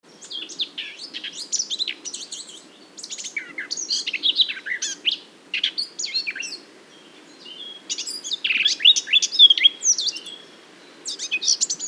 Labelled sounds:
Eurasian Blackcap (Sylvia atricapilla)
- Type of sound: song, unusual
- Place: Gmina Lutowiska, Bieszczady County, Podkarpackie, Poland
- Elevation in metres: 1000
- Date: 2013-05-31 13:42